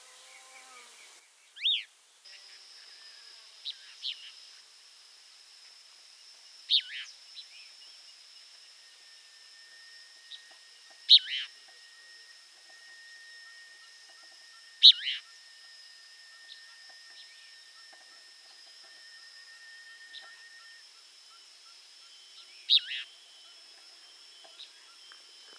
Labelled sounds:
Lesser Elaenia (Elaenia chiriquensis)